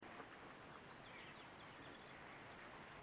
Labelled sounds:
Red-flanked Bluetail (Tarsiger cyanurus)
- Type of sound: song
- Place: Tavastudden, Umeå Municipality, Västerbottens län, Sweden
- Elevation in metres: 0
- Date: 2020-05-06 15:40